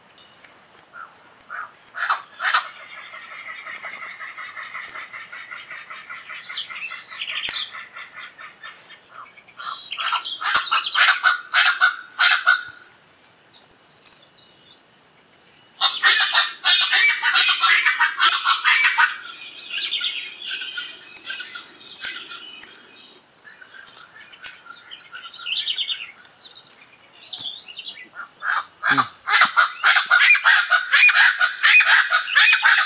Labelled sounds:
East Brazilian Chachalaca (Ortalis araucuan)
- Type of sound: alarm call, song
- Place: Maceió, Maceió, State of Alagoas, Brazil
- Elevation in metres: 60
- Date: 2022-01-08 5:39